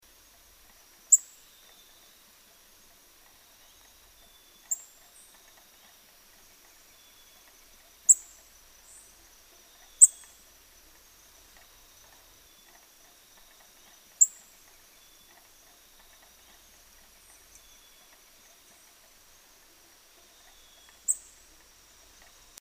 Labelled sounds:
Fiery-throated Fruiteater (Pipreola chlorolepidota)
- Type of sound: call
- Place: Mirador de Lumbaqui, Sucumbios, Ecuador
- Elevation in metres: 880
- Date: 2012-04-04 07:30
- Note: response to playback from a male bird near the top of a tall roadside tree